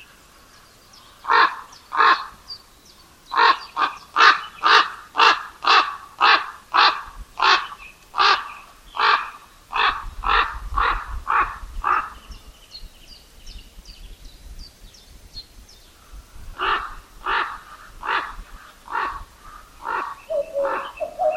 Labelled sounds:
Northern Raven (Corvus corax)
- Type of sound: call